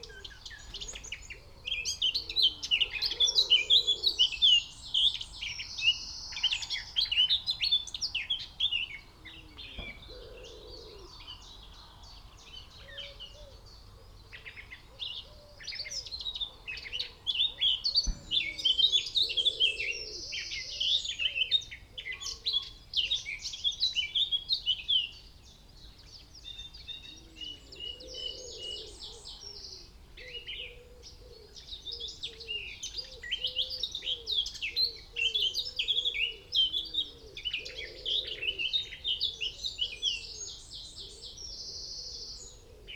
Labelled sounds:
Eurasian Blackcap (Sylvia atricapilla)
- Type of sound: song